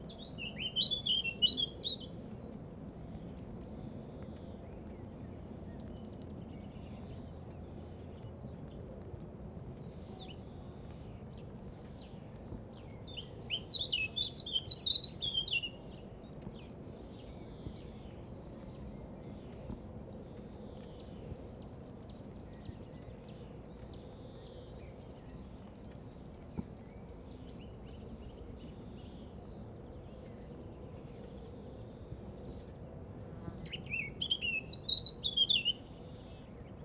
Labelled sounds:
Eurasian Blackcap (Sylvia atricapilla)
- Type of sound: song
- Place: Ustya, Mykolaivs'kyi district, L'vivs'ka oblast, Ukraine
- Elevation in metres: 260
- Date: 2023-06-08 19:30